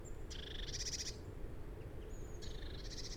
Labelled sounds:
Eurasian Blue Tit (Cyanistes caeruleus)
- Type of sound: call
- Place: Ryedale District (near West Lutton), North Yorkshire, England, United Kingdom
- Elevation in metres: 100
- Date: 2017-02-13 08:13
- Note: Blue tit calls ... not filtered ... parabolic ... background noise